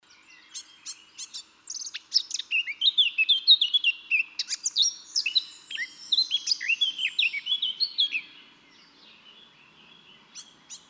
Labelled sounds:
Eurasian Blackcap (Sylvia atricapilla)
- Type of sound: song
- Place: El Baix Llobregat (near Abrera), Barcelona, Catalunya, Spain
- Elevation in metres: 90
- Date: 2017-07-21 09:00